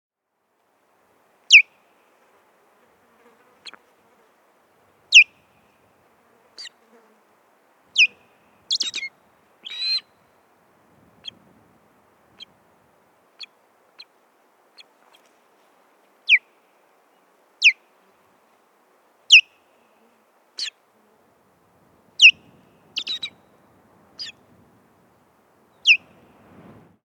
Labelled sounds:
Western Osprey (Pandion haliaetus)
- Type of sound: call
- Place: near Ferness, Highland Council, Scotland, United Kingdom
- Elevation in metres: 200
- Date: 1999-06-20 12:30